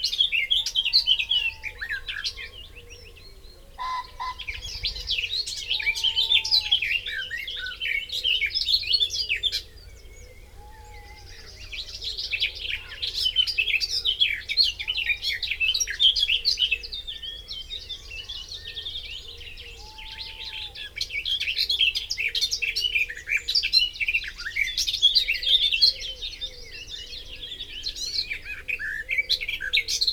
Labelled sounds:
Garden Warbler (Sylvia borin)
- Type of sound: song